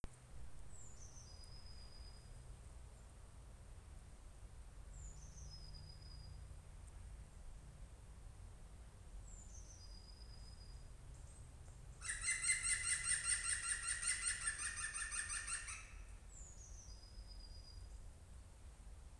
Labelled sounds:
European Green Woodpecker (Picus viridis)
- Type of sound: song
- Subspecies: viridis
- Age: adult
- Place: Botkyrka, Botkyrka Municipality, Stockholms län, Sweden
- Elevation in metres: 50
- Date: 2024-03-21 10:22